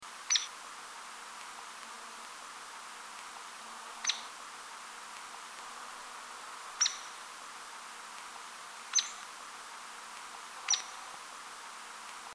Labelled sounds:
Hairy Woodpecker (Leuconotopicus villosus)
- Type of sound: call
- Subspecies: villosus
- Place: Cobb Lake area, Norvell Township, Jackson County, Michigan, United States
- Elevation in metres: 300
- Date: 2016-12-24 06:03